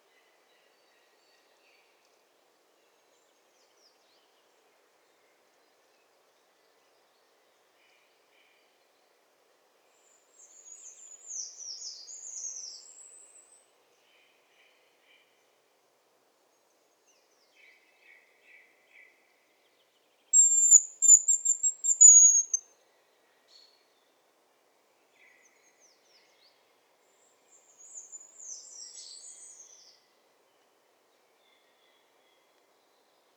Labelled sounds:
Hazel Grouse (Tetrastes bonasia)
- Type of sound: song